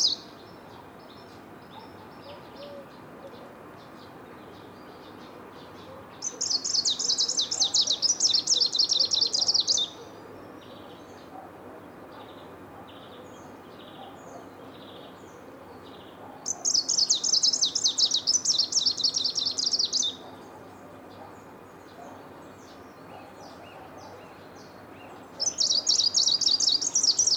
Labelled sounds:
Greenish Warbler (Phylloscopus trochiloides)
- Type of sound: song